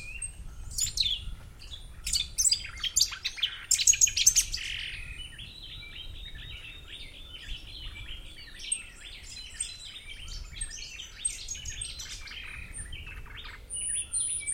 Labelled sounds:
Large-footed Finch (Pezopetes capitalis)